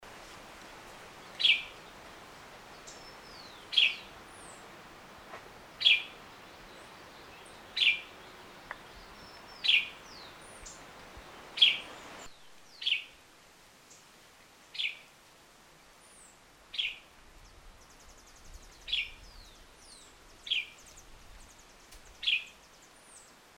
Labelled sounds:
Flame-colored Tanager (Piranga bidentata)
- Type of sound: call
- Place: Sheep Farm Area, Volcán Barú Road, Panama
- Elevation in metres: 2200
- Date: 2011-04-29